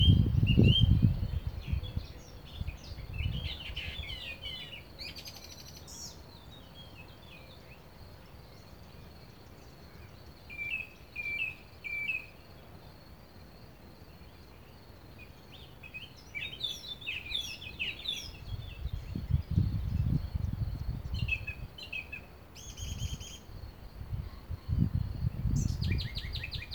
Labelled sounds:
Song Thrush (Turdus philomelos)
- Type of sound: song
- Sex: male
- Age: adult
- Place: Draßburg (near Gemeinde Draßburg), Mattersburg, Burgenland, Austria
- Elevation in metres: 200
- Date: 2020-06-02 06:30
- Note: in the surroundings of rural area, adult male sitting at the top of a walnut tree, heterogenous landscape with quite a lot meadow orchards and vineyards, sunshine, few clouds, temp: 10-15°C, wind: 2+ beaufort